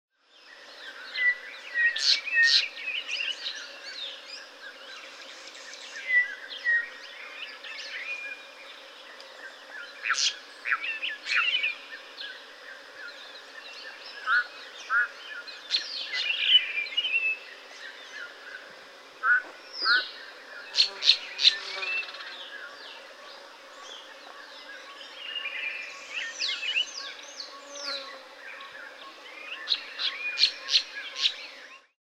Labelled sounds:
Chinspot Batis (Batis molitor)
- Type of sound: call, song
- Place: Kasanka National Park, Northern Province, Zambia
- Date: 2016-09-22 07:00